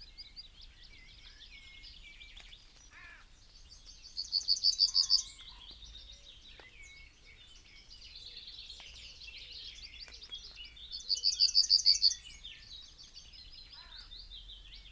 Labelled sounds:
Yellowhammer (Emberiza citrinella)
- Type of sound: song